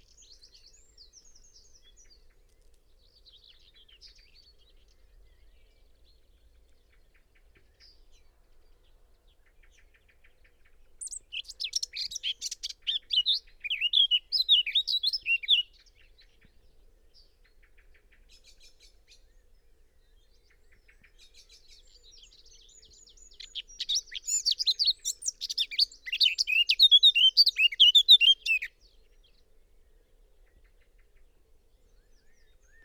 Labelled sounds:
Eurasian Blackcap (Sylvia atricapilla)
- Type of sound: song